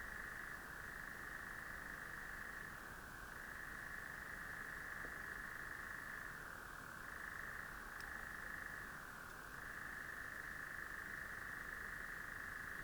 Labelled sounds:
European Nightjar (Caprimulgus europaeus)